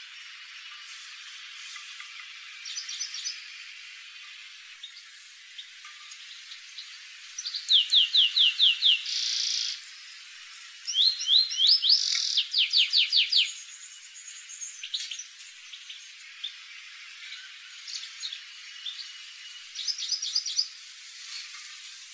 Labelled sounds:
European Goldfinch (Carduelis carduelis)
- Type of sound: song